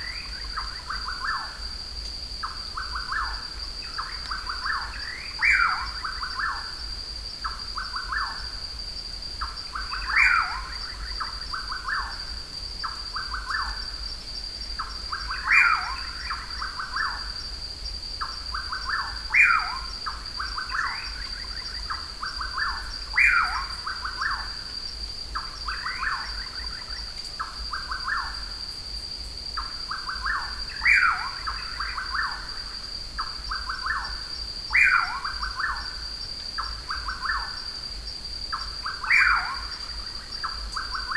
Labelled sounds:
Pauraque (Nyctidromus albicollis)
- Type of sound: song